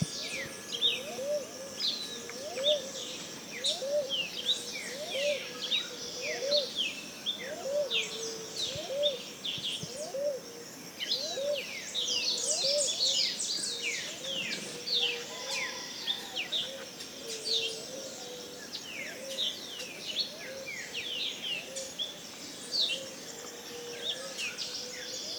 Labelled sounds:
Ecuadorian Ground Dove (Columbina buckleyi)
- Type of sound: song
- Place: Ayampe, Manabi, Ecuador
- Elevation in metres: 220
- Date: 2022-03-03 08:00